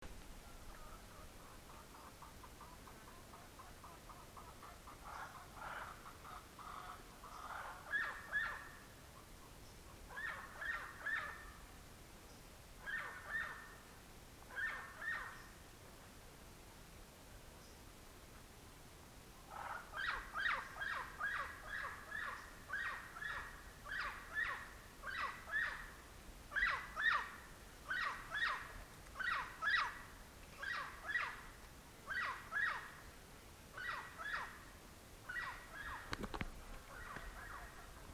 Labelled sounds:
Yellow-naped Amazon (Amazona auropalliata)
- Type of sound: flight call
- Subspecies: caribaea
- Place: Guanaja, Road to North-East Bight, Honduras
- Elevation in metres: 30
- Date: 2017-01-22 08:00
- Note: Single individual